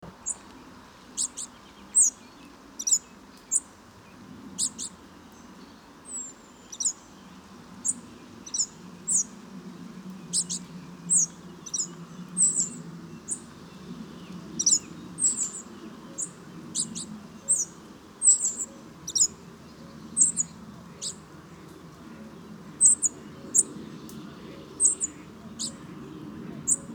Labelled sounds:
Spotted Flycatcher (Muscicapa striata)
- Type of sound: song
- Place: Saint-Laurent-du-Pont, Isère, Auvergne Rhône-Alpes, France
- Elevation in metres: 400
- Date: 2016-05-15 11:00